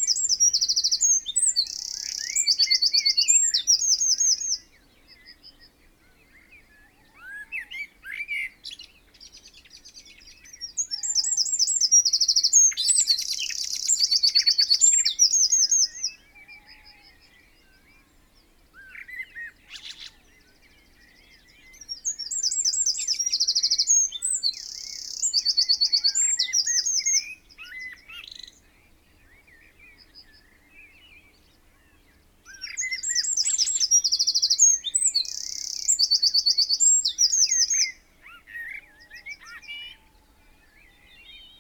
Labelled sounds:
Common Blackbird (Turdus merula)